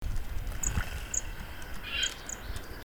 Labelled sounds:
Purple Grenadier (Granatina ianthinogaster)
- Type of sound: flight call
- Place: Mpala Research Centre, Kenya
- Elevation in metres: 1700
- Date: 2013-03-24 15:00